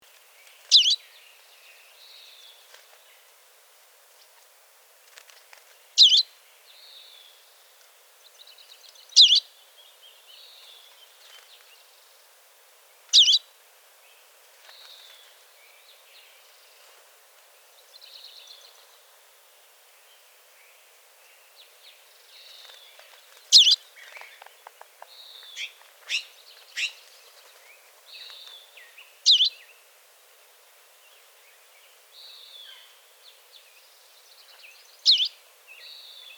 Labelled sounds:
Painted Whitestart (Myioborus pictus)
- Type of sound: call
- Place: Cave Creek, Cochise Co., Arizona, United States
- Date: 2009-05-23 06:00